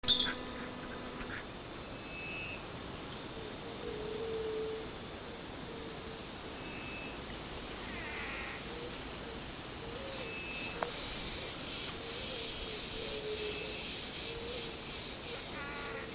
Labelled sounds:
Blue Manakin (Chiroxiphia caudata)
- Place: Santo Tomé, Santo Tomé Department, Corrientes, Argentina
- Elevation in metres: 70
- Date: 2021-12-25